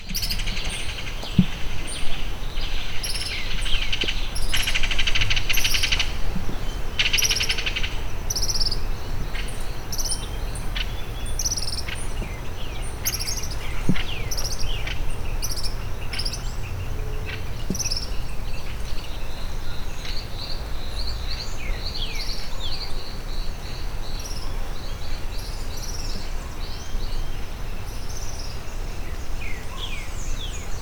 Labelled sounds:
Ringed Kingfisher (Megaceryle torquata)
- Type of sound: flight call
- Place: El Valle de Anton, Cocle, Panama
- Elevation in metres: 600
- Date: 2018-09-03 05:40
- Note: Flying overhead